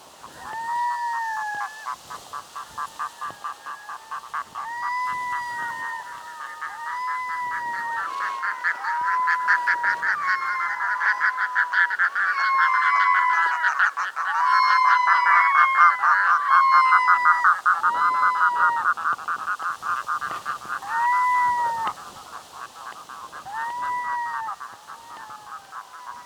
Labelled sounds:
Red-throated Loon (Gavia stellata)
- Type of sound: alarm call, call, flight call, song
- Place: Stokkseyri, Southern Region, Iceland
- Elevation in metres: 0
- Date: 2018-08-15 21:00